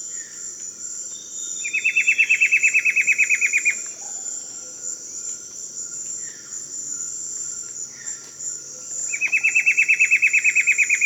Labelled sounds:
Tapajos Fire-eye (Pyriglena similis)
- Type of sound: song
- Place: Itaituba, Pará, Brazil
- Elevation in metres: 40
- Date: 2023-06-18 17:30